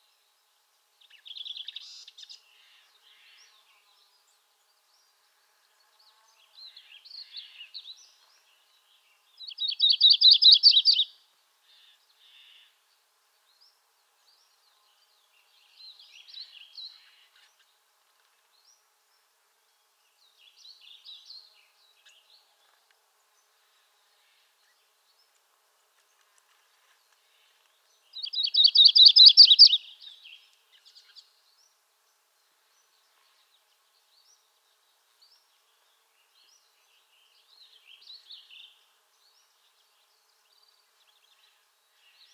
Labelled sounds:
Audubon's Warbler (Setophaga auduboni)
- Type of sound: song